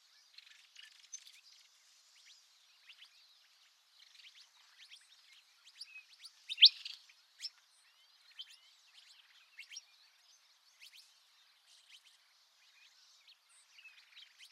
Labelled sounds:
Curve-billed Thrasher (Toxostoma curvirostre)
- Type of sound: call